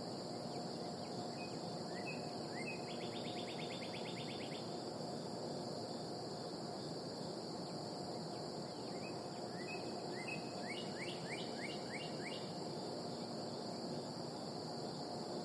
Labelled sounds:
Northern Cardinal (Cardinalis cardinalis)